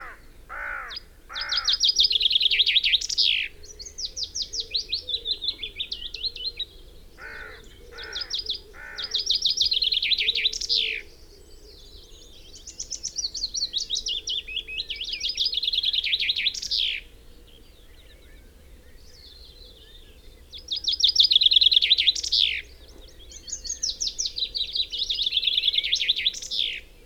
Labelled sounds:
Common Chaffinch (Fringilla coelebs)
- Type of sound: song
- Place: Ryedale District (near West Lutton), North Yorkshire, England, United Kingdom
- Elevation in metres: 90
- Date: 2017-05-20 06:43